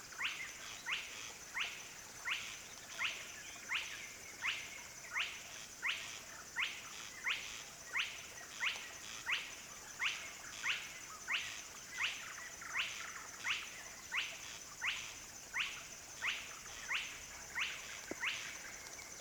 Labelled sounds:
Spotted Crake (Porzana porzana)
- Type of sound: song